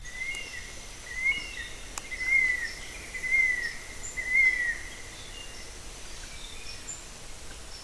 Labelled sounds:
Grey Hawk (Buteo plagiatus)
- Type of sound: call, long call
- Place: Playa de Oro Road, Colima 0 -, Mexico
- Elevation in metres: 160
- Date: 2002-03-28 06:30